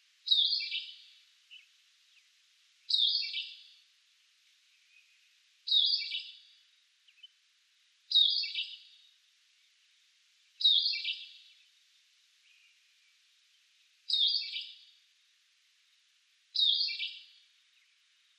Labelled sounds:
Sulphur-bellied Flycatcher (Myiodynastes luteiventris)
- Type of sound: dawn song